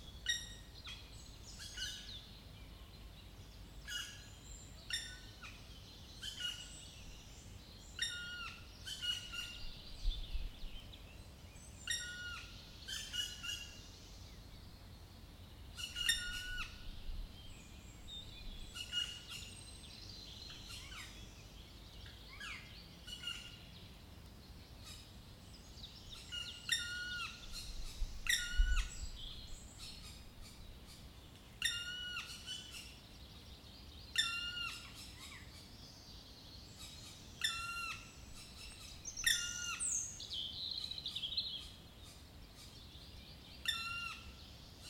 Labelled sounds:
Black Woodpecker (Dryocopus martius)